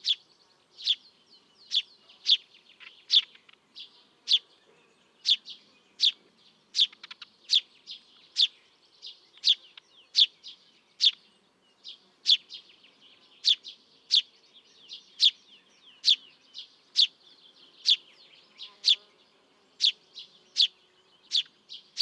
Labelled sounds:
Eurasian Tree Sparrow (Passer montanus)
- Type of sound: begging call